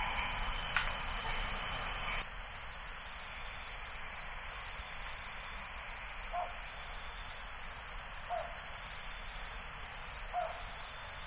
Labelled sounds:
Luzon Hawk-Owl (Ninox philippensis)